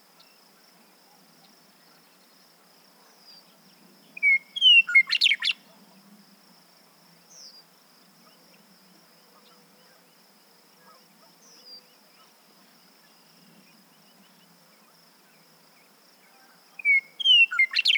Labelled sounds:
Western Meadowlark (Sturnella neglecta)
- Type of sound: song